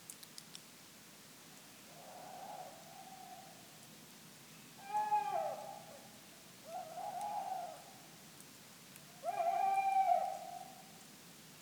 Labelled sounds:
Tawny Owl (Strix aluco)
- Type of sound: song